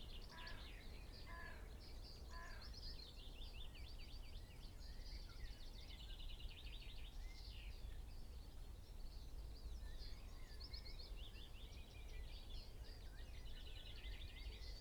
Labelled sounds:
Willow Warbler (Phylloscopus trochilus)
- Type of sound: song